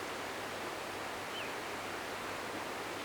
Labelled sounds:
Little Ringed Plover (Charadrius dubius)
- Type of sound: nocturnal flight call
- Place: Montmorillon, Vienne, Nouvelle-Aquitaine, France
- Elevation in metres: 100
- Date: 2021-04-06 03:15